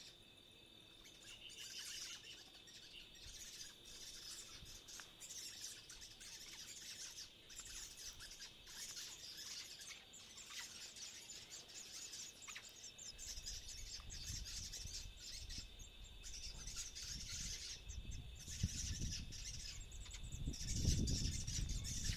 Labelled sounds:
Bornean Swiftlet (Collocalia dodgei)